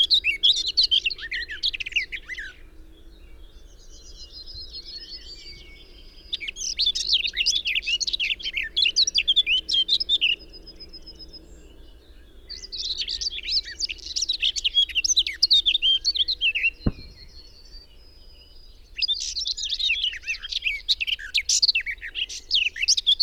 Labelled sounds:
Garden Warbler (Sylvia borin)
- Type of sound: song